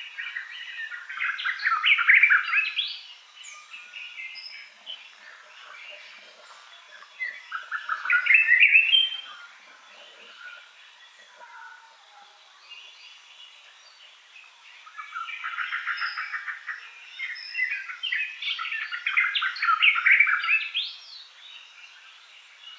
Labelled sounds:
Little Greenbul (Eurillas virens)
- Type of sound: song